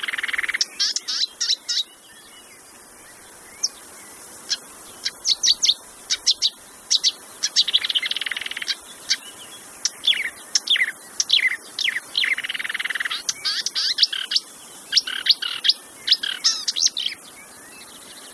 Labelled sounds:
Marsh Warbler (Acrocephalus palustris)
- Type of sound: song